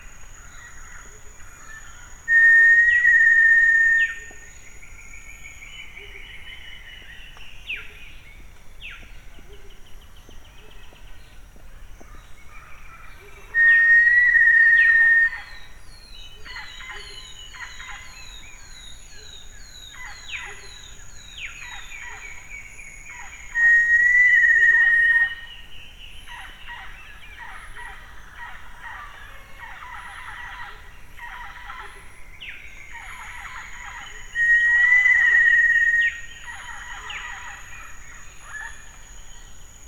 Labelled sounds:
Little Tinamou (Crypturellus soui)
- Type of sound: song
- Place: Lower Rio Caura area, Bolivar, Venezuela
- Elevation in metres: 50
- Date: 1997-03-26 06:15
- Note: ID certainty 100%. (Archiv. tape 55 side A track 13 seq. A)